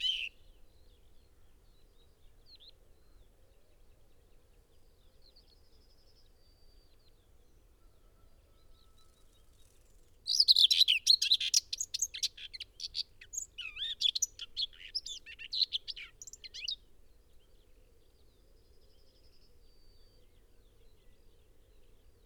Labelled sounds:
Common Whitethroat (Curruca communis)
- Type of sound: song